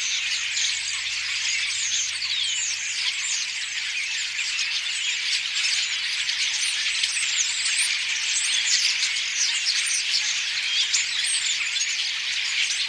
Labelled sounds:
Common Starling (Sturnus vulgaris)
- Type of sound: song